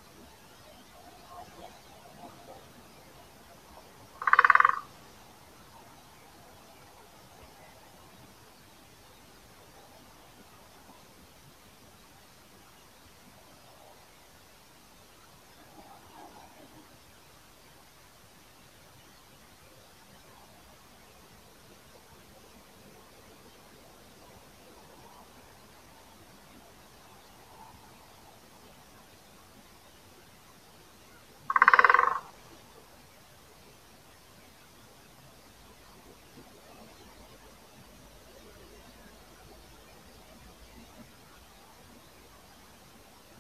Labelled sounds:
Great Spotted Woodpecker (Dendrocopos major)
- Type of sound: drumming